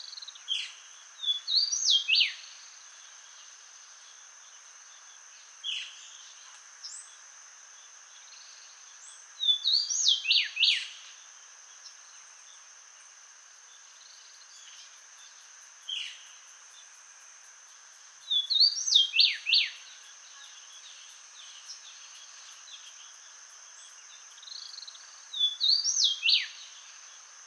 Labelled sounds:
Happy Wren (Pheugopedius felix)
- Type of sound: song